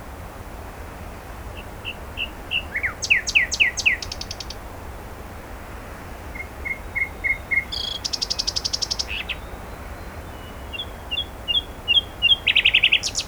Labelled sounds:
Common Nightingale (Luscinia megarhynchos)
- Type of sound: song